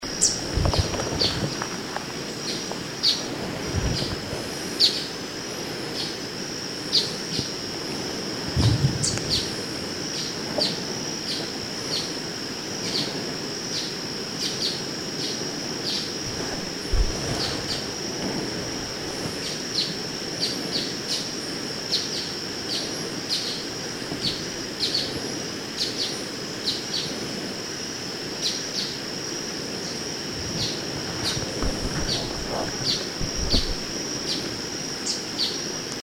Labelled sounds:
Crimson-backed Tanager (Ramphocelus dimidiatus)
- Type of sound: call
- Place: Colombia Minca Pozo azul, Colombia
- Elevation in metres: 450
- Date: 2010-11-24